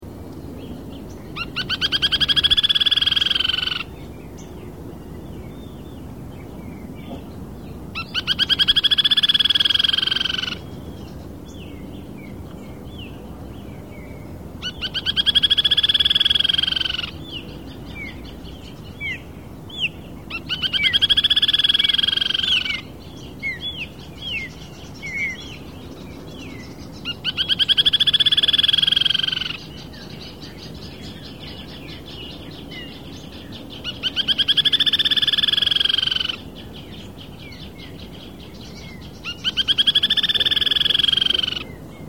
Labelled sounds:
Cinereous-breasted Spinetail (Synallaxis hypospodia)
- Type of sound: Song
- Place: Botanical garden of Santa Cruz, Santa Cruz, Bolivia
- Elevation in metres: 350
- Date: 1995-09-22 7:45